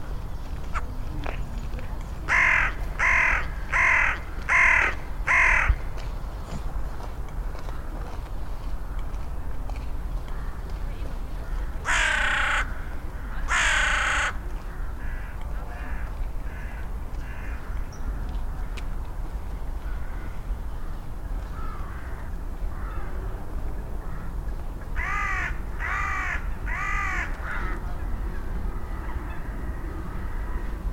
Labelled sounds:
Carrion Crow (Corvus corone)
- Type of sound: call